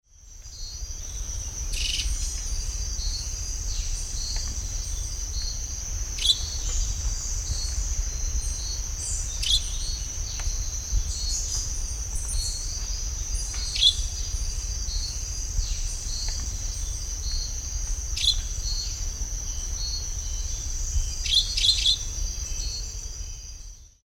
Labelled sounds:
Fulvous-vented Euphonia (Euphonia fulvicrissa)
- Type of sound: call
- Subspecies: purpurascens
- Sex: female
- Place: Esmeraldas: Palma Real, Río Santiago, Ecuador
- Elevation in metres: 120